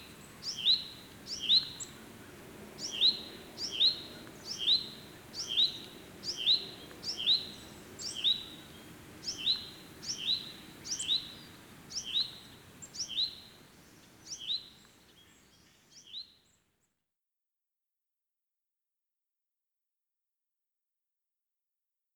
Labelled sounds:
Hutton's Vireo (Vireo huttoni)
- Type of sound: song